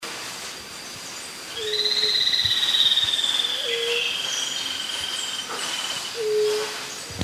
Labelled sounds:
Santa Marta Tapaculo (Scytalopus sanctaemartae)
- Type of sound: song
- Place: RNA El Dorado, Sierra de Santa Marta, Magdalena, Colombia
- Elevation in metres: 2000
- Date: 2014-03-25 07:00